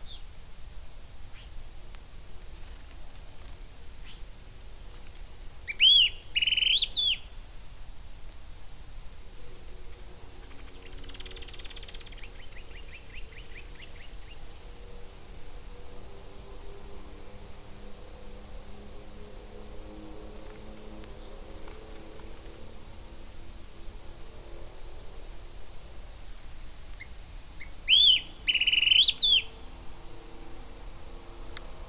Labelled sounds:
Pileated Flycatcher (Xenotriccus mexicanus)
- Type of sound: song